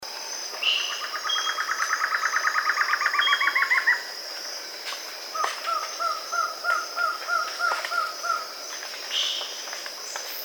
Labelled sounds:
Amazonian Antshrike (Thamnophilus amazonicus)
- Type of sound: song
- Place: São Gabriel da Cachoeira, Amazonas, Brazil
- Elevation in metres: 70
- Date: 2004-08-06 06:37
- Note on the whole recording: left bank of rio Negro - campinarana